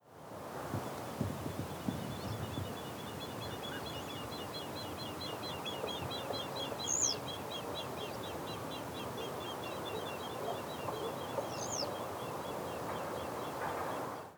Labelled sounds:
Common Shelduck (Tadorna tadorna)
- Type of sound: Wing flapping
- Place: Cabanas de Tavira (near Cabanas), Tavira, Faro, Portugal
- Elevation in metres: 0
- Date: 2020-03-09 18:24